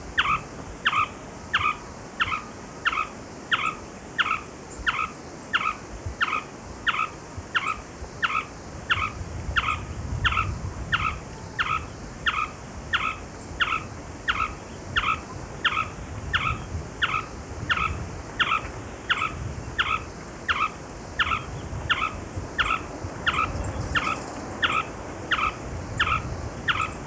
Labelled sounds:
Puna Tapaculo (Scytalopus simonsi)